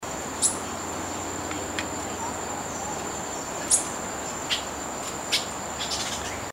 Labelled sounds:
Scarlet-rumped Tanager (Ramphocelus passerinii)
- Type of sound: call
- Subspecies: passerinii
- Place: La Tirimbina Lodge, Costa Rica
- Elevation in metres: 150
- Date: 2012-07-10